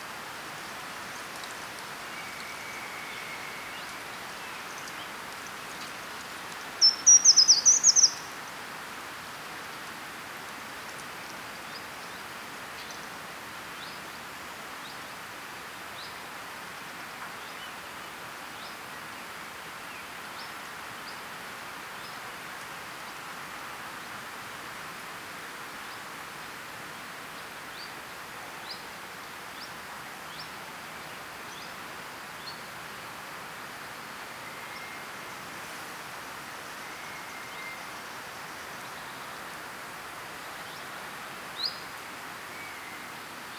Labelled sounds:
Short-toed Treecreeper (Certhia brachydactyla)
- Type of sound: call